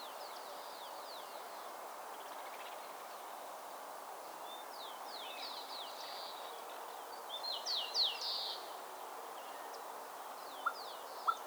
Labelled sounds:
Crag Chilia (Ochetorhynchus melanurus)